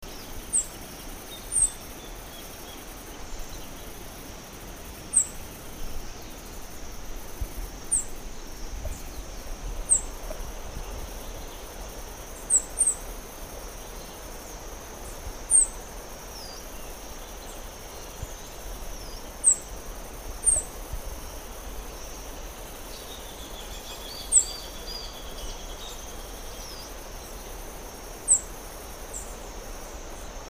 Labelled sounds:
Blue Dacnis (Dacnis cayana)
- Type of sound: call
- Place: Salseiro, Vidal Ramos, Santa Catarina, Brazil
- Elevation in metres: 270
- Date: 2010-01-17 09:10